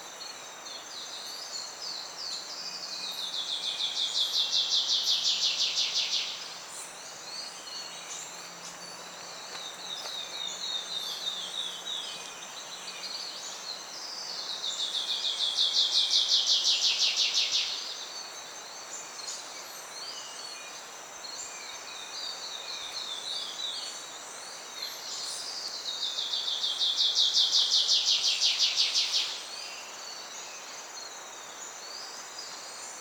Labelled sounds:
Buff-rumped Warbler (Myiothlypis fulvicauda)
- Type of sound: song